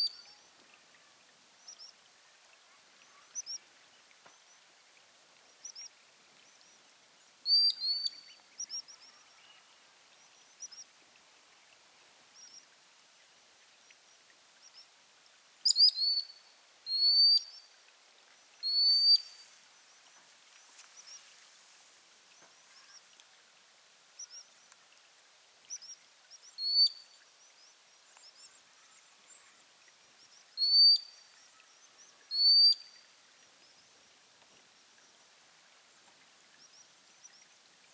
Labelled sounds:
Common Sandpiper (Actitis hypoleucos)